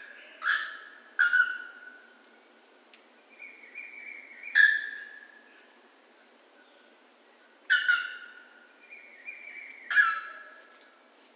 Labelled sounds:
Bare-throated Bellbird (Procnias nudicollis)
- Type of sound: song